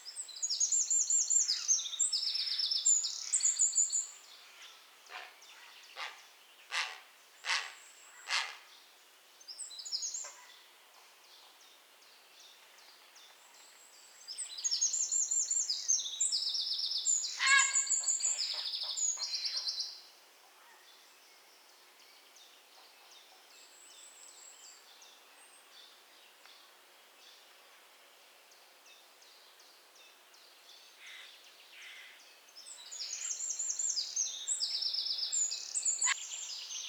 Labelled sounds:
Grey Heron (Ardea cinerea)